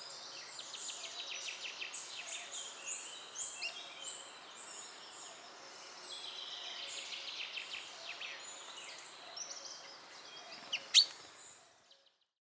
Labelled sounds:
Common Chaffinch (Fringilla coelebs)
- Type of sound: call